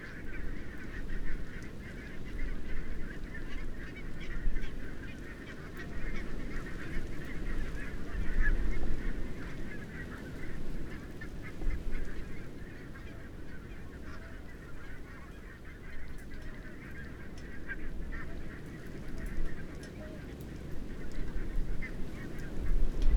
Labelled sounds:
Barnacle Goose (Branta leucopsis)